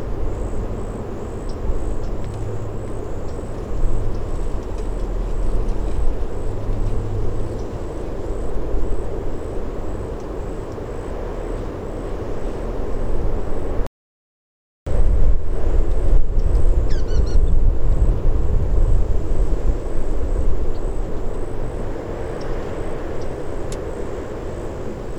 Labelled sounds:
Brown-headed Nuthatch (Sitta pusilla)